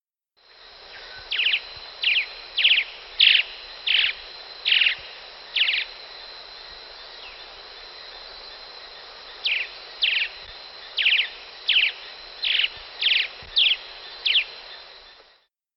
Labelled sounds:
Grey-breasted Martin (Progne chalybea)
- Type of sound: call
- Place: BDFFP, Amazonas state, Brazil
- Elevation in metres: 110